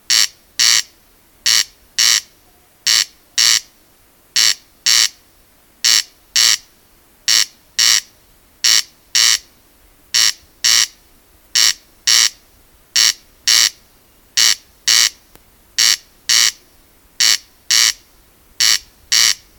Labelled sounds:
Corn Crake (Crex crex)
- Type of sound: song